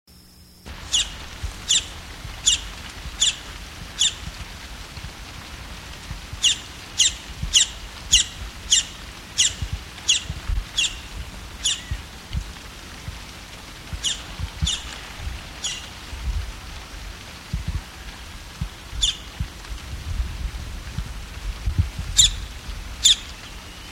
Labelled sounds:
Campo Flicker (Colaptes campestris)
- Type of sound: call
- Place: en route to Hyacinth Cliffs, Piaui, Brazil
- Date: 2001-06-19 8:15